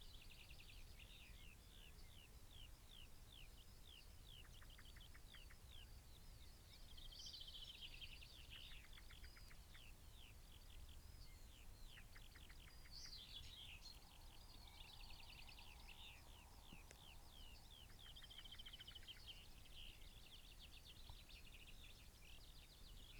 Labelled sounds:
Common Whitethroat (Curruca communis)
- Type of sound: song